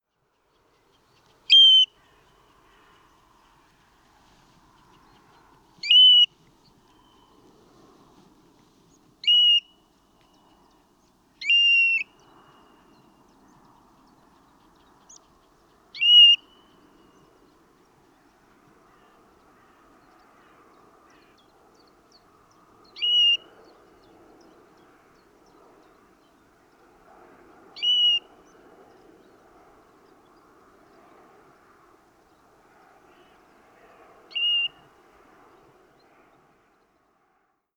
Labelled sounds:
European Golden Plover (Pluvialis apricaria)
- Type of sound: call, flight call
- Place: Sandemar, Österhaninge, Södermanland, Sweden
- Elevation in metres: 0
- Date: 2020-09-19 06:56
- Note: Recorded: General observations: Grazed meadows close to a shallow sea bay. Single golden plover flying while calling. Other distinguishable species: Sound classification and rendering: NatureGuides, 2020, Birds of Western Palearctic, AppStore. Recording equipment: Dodotronic Hi-sound Stereo AOL Parabolic Microphone, Olympus LS-P4 Recorder